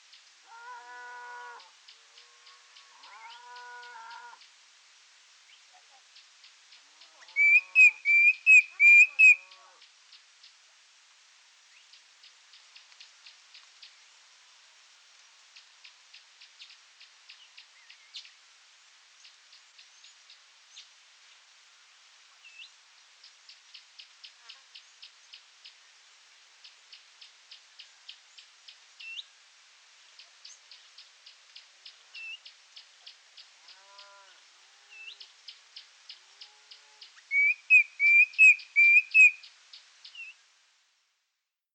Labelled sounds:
Klaas's Cuckoo (Chrysococcyx klaas)
- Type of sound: song